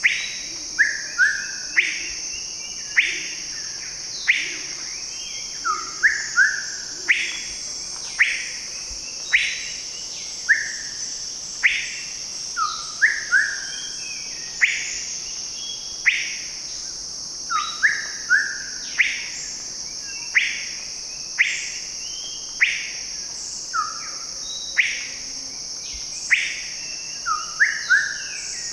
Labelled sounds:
Philippine Fairy-bluebird (Irena cyanogastra)
- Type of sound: song